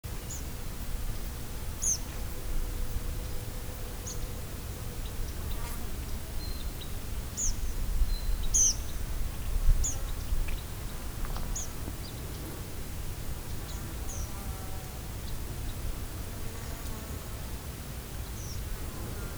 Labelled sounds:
Tree Pipit (Anthus trivialis)
- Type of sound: flight call
- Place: Abchasia, Pizunda, Georgia
- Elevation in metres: 80
- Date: 2014-08-23 08:30